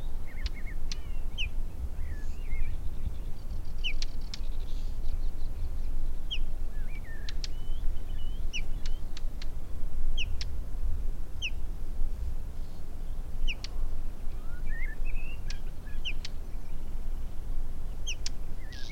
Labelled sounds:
Whinchat (Saxicola rubetra)
- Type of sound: alarm call